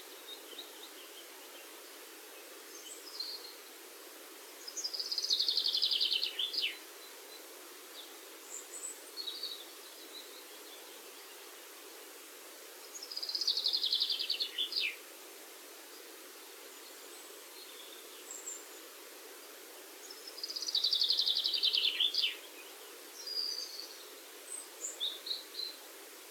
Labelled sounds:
Common Chaffinch (Fringilla coelebs)
- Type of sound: song